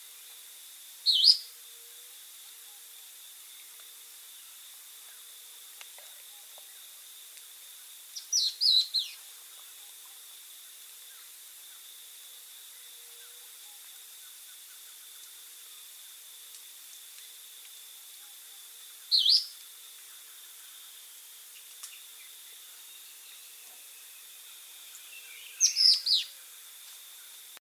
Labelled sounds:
Greenish Elaenia (Myiopagis viridicata)
- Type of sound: song